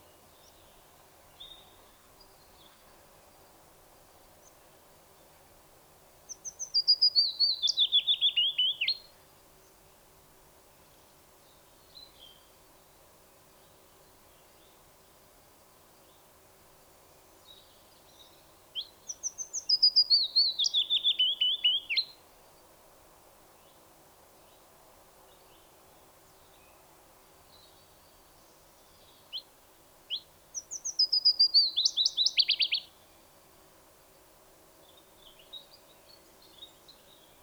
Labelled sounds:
Willow Warbler (Phylloscopus trochilus)
- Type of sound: song